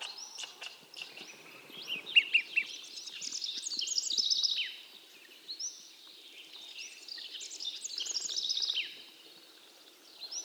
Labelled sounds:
Olive-sided Flycatcher (Contopus cooperi)